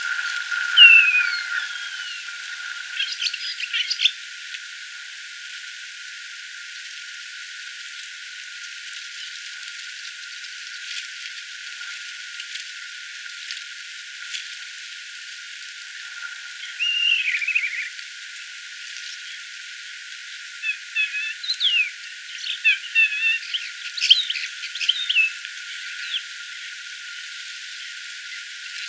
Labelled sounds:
Common Starling (Sturnus vulgaris)
- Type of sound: imitation, song
- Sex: male
- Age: adult
- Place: Borskiy Rayon, Nizhegorodskaya oblast', Russian Federation
- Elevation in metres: 70
- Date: 2020-05-05 11:26